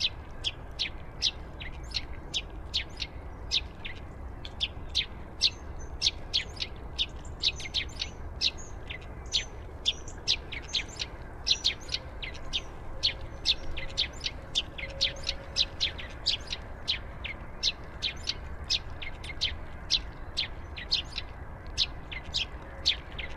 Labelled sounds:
Eurasian Tree Sparrow (Passer montanus)
- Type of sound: song